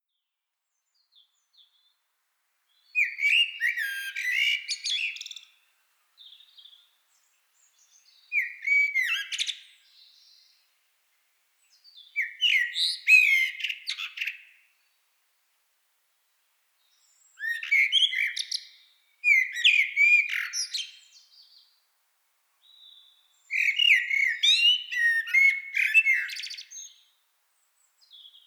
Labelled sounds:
Common Blackbird (Turdus merula)
- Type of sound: dawn song
- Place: Essen-Werden, Ruhrgebiet, Nordrhein-Westfalen, Germany
- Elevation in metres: 60
- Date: 2018-04-01 05:18